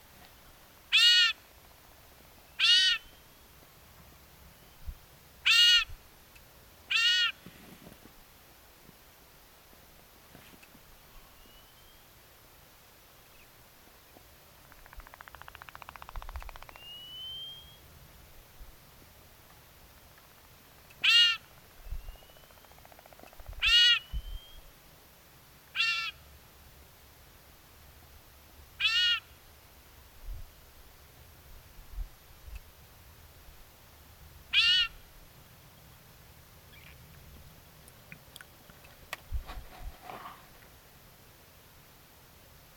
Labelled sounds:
Cape Longclaw (Macronyx capensis)
- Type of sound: call
- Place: Driefontein, Smithfield, Free State, South Africa
- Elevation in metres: 1500
- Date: 2018-08-17 08:00